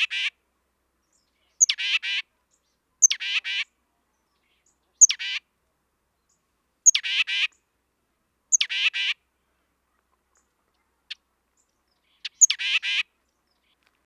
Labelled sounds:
Acacia Tit (Melaniparus thruppi)
- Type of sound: call